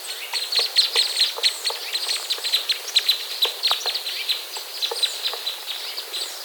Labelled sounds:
Red Crossbill (Loxia curvirostra)
- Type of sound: call
- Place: Raccoon Pt Rd, Orcas Island, San Juan County, Washington, United States
- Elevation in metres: 100
- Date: 2020-08-11 08:00